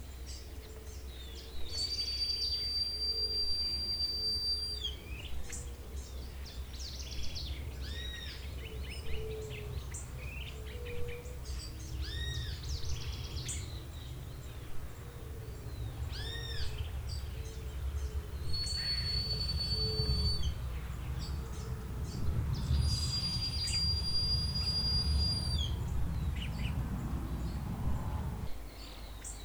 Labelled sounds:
Great Black Hawk (Buteogallus urubitinga)
- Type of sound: call